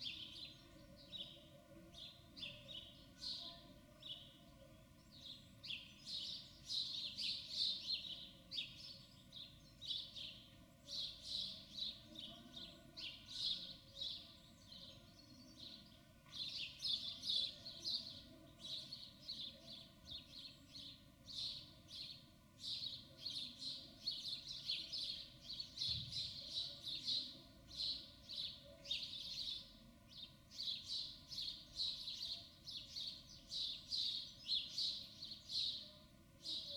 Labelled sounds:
House Sparrow (Passer domesticus)